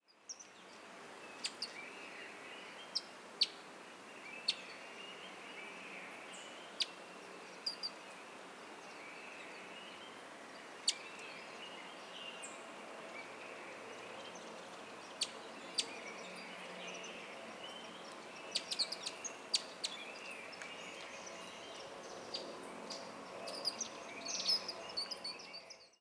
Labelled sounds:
Reunion Grey White-eye (Zosterops borbonicus)
- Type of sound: call
- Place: Bébour, Saint-Benoît, France
- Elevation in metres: 1300
- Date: 2017-10-09 07:35
- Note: Harsh calls from a higher elevations specimen. High-pass filtered (1000Hz, 6dB)